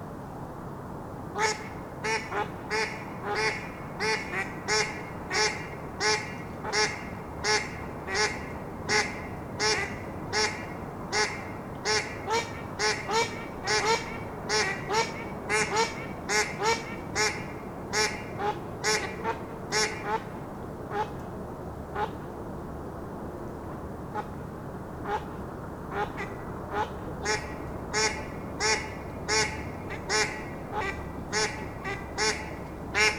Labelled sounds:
Mallard (Anas platyrhynchos)
- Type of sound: call